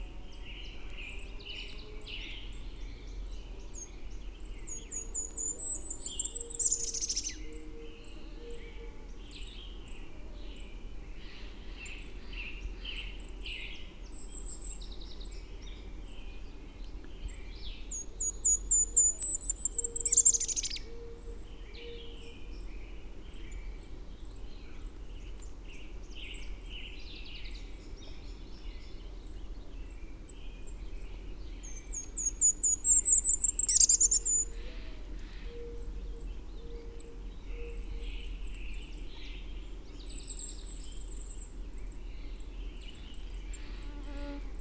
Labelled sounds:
Golden-crowned Kinglet (Regulus satrapa)
- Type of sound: song